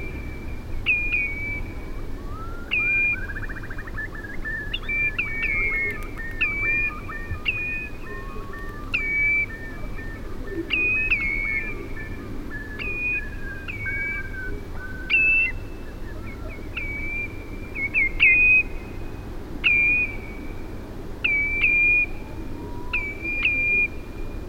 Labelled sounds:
Common Greenshank (Tringa nebularia)
- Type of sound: call